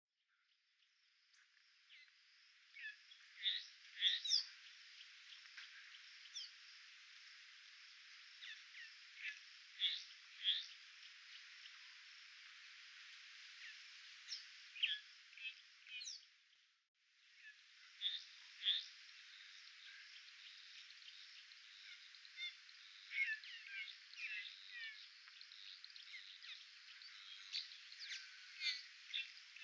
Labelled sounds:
Lesser Striped Swallow (Cecropis abyssinica)
- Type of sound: song
- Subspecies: unitatis
- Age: adult
- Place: St Lucia Park (near Ophansi), uMkhanyakude District Municipality, KwaZulu-Natal, South Africa
- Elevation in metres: 30
- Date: 2022-12-13 14:40